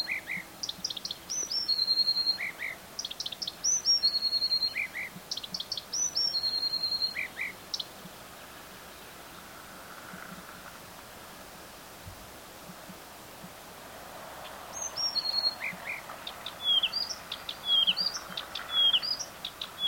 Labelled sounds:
Blyth's Reed Warbler (Acrocephalus dumetorum)
- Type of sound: song